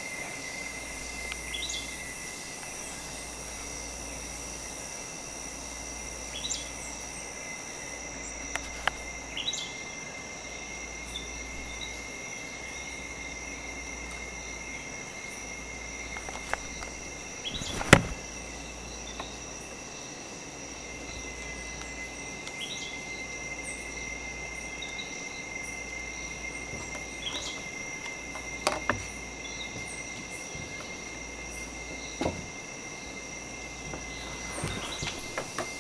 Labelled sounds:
Riverside Wren (Cantorchilus semibadius)
- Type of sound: call